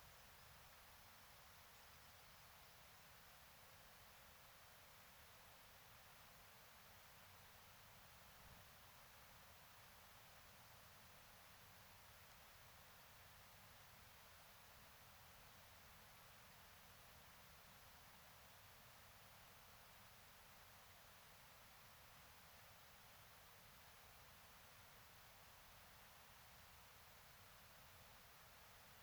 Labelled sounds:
White-rumped Swift (Apus caffer)
- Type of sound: begging call